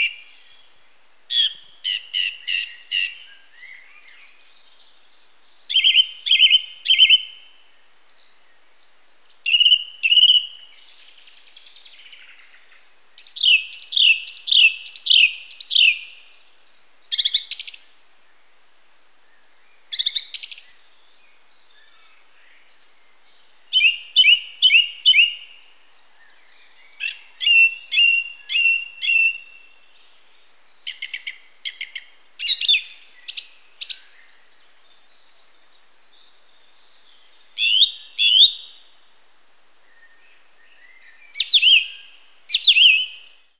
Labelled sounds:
Song Thrush (Turdus philomelos)
- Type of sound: song